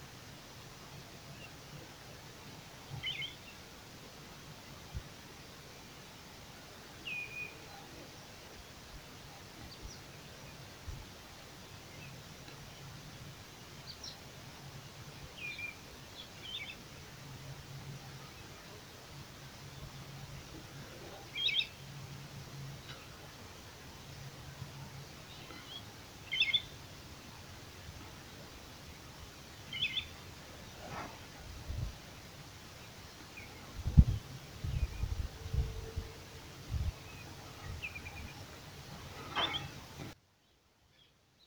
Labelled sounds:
American Golden Plover (Pluvialis dominica)
- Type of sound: flight call